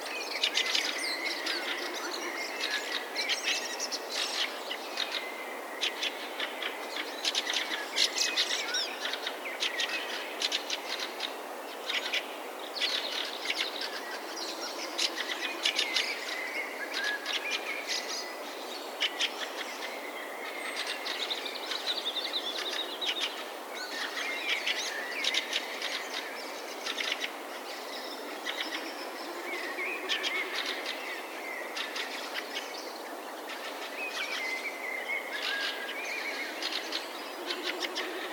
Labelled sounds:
Fieldfare (Turdus pilaris)